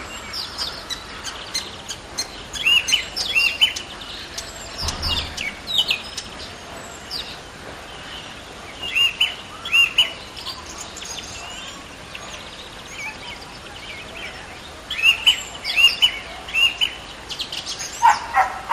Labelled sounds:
Song Thrush (Turdus philomelos)
- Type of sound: song